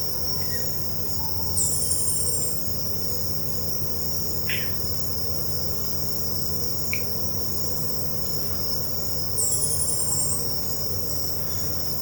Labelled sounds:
Humboldt's Sapphire (Chrysuronia humboldtii)
- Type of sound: song
- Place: Cupica, Choco, Colombia
- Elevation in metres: 180
- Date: 2020-08-14 18:30
- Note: Very late (almots dark) in a heavily disturbed mangrove patch